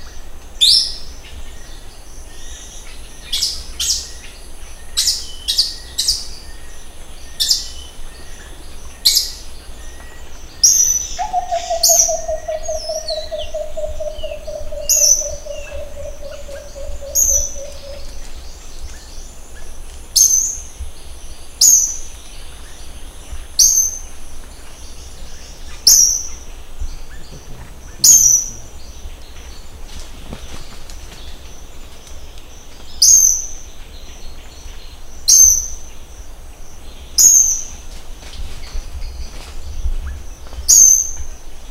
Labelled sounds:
Bernier's Vanga (Oriolia bernieri)
- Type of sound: call